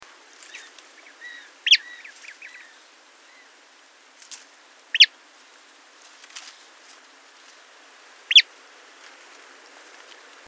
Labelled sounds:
Many-colored Rush Tyrant (Tachuris rubrigastra)
- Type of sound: call
- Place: Ondores, Junin, Peru
- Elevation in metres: 4100
- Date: 2009-11-19 10:30